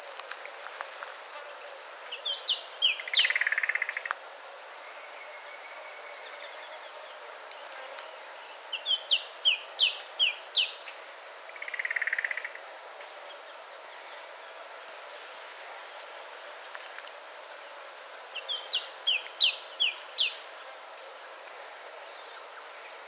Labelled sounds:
Splendid Sunbird (Cinnyris coccinigastrus)
- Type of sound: song
- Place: Coagri, Quinhámel, Biombo, Guinea-Bissau
- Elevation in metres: 10
- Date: 2019-03-15 19:00
- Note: The rasping is trill from another bird. Editing: High-pass filter, some amplification. Recorder: Olympus WS-822 Microphone: Recorder internal